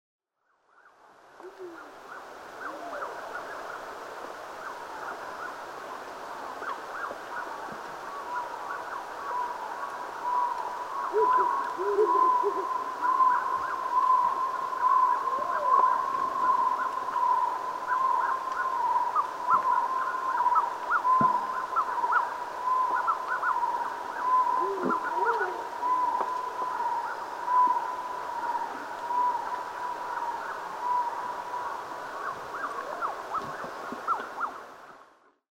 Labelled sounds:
African Barred Owlet (Glaucidium capense)
- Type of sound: song
- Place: Mutinondo Wilderness area, Northern Province, Zambia
- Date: 2016-09-13 05:00